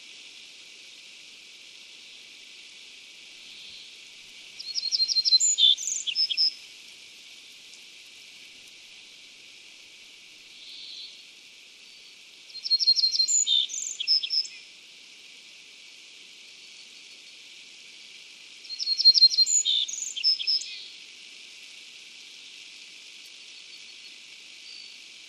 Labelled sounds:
Little Bunting (Emberiza pusilla)
- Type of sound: song